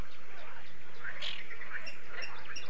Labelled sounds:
Baillon's Crake (Zapornia pusilla)
- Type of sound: call
- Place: Arles, Bouches-du-Rhône, Provence-Alpes-Côte d'Azur, France
- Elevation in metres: 0
- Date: 2020-05-09 02:00